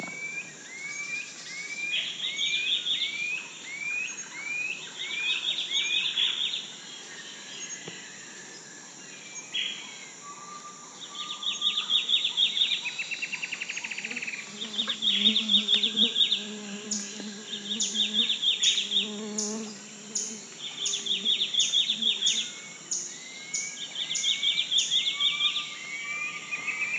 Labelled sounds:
Lemon-chested Greenlet (Hylophilus thoracicus)
- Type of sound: song
- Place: Area Protegida y Reserva Natural Aquicuana, Bolivia
- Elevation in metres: 140
- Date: 2021-08-30 08:20